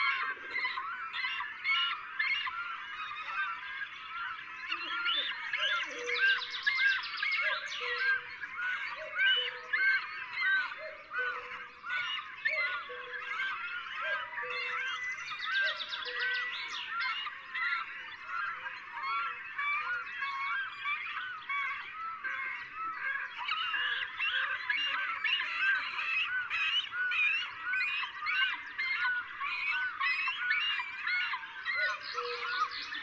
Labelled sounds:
Great Cormorant (Phalacrocorax carbo)